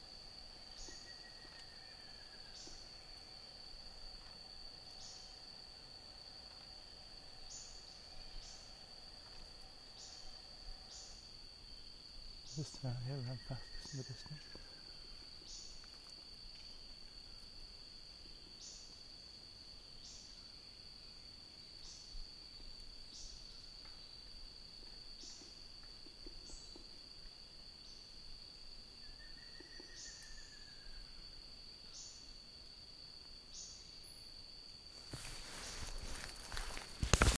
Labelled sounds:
Plain Antvireo (Dysithamnus mentalis)